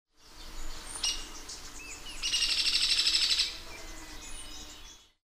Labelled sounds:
Hairy Woodpecker (Leuconotopicus villosus)
- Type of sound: call
- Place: Rey Tepepul, Sololá, Guatemala
- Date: 2024-02-12 08:00